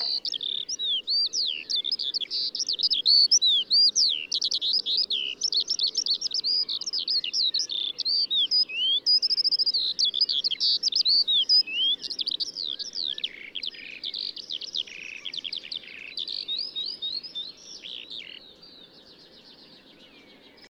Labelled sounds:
Eurasian Skylark (Alauda arvensis)
- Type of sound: song